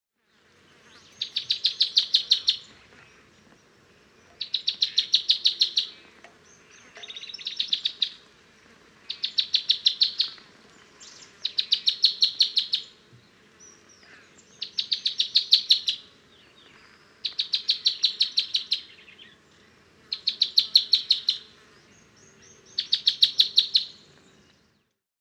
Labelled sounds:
Chaco Earthcreeper (Tarphonomus certhioides)
- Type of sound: song
- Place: San Jose de las Salinas, Córdoba, Argentina
- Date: 2013-10-11 06:30
- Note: Also: House Wren